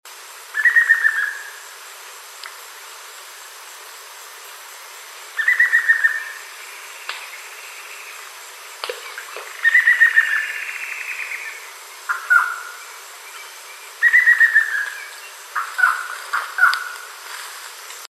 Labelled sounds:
Manu Antbird (Cercomacra manu)
- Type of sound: song
- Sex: male
- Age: adult
- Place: Córrego Porteira, Tupirama - Tocantins, Brazil
- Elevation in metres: 190
- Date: 2011-04-01 09:00
- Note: This voice resemble Formicarius analis!